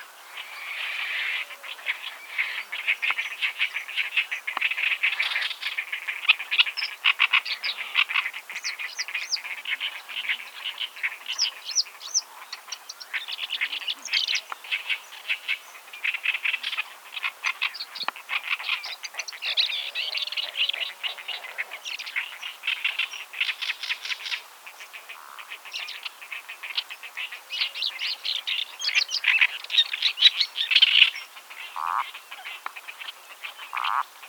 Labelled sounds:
Paddyfield Warbler (Acrocephalus agricola)
- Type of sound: song